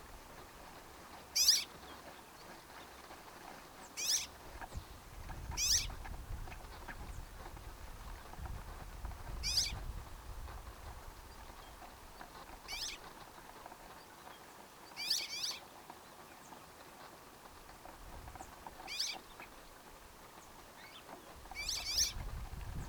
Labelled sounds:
Rock Sparrow (Petronia petronia)